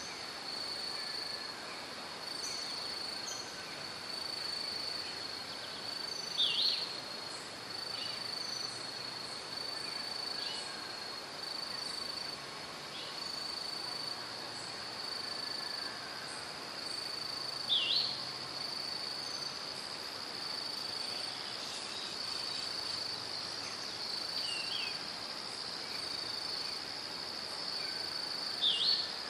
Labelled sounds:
Greenish Elaenia (Myiopagis viridicata)
- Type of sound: call